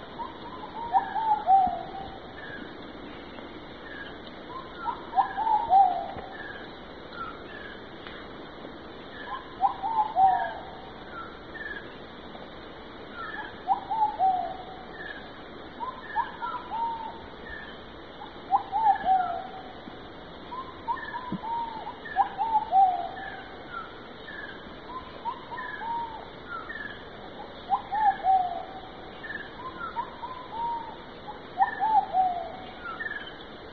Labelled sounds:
Ruddy Pigeon (Patagioenas subvinacea)
- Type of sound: song